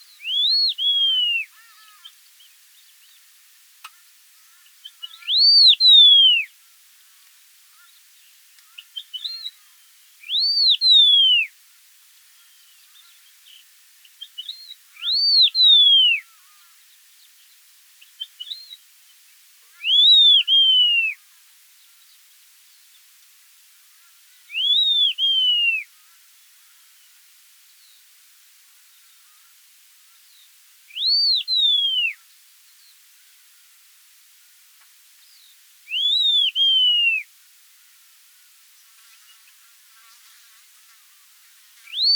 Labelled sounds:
Agulhas Long-billed Lark (Certhilauda brevirostris)
- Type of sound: song